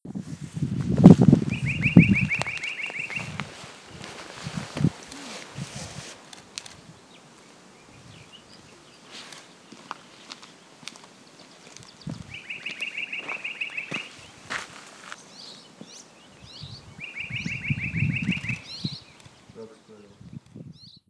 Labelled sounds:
Eastern Rock Nuthatch (Sitta tephronota)
- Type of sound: song
- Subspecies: tephronota
- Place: Aman Kutan, Kashkadarya Province, Uzbekistan
- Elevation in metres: 1600
- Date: 2015-05-25 08:00